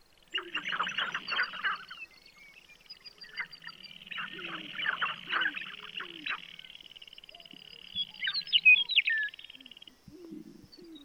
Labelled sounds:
Sharp-tailed Grouse (Tympanuchus phasianellus)
- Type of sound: lek display